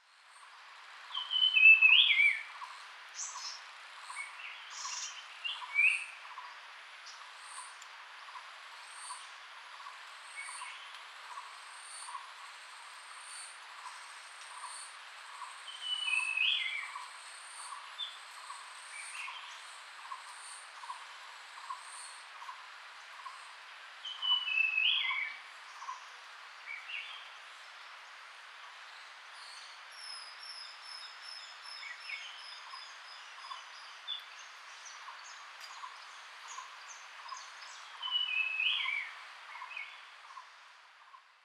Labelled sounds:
Brown-cheeked Fulvetta (Alcippe poioicephala)
- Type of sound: song
- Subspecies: alearis
- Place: Nam Kat Yorla Pa (waterfall road), Oudomxay, Laos
- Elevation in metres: 900
- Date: 2023-04-01 10:00